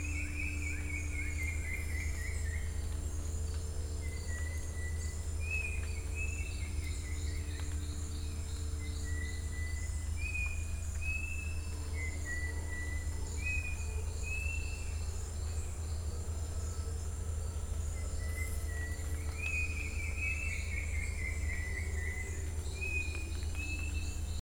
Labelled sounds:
Yellow-backed Oriole (Icterus chrysater)
- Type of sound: song